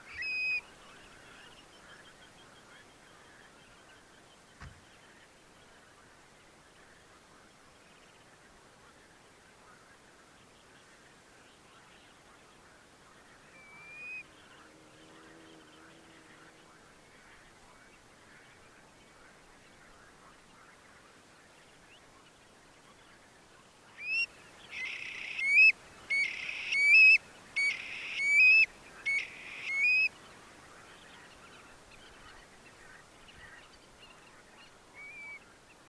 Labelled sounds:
Eurasian Stone-curlew (Burhinus oedicnemus)
- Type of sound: call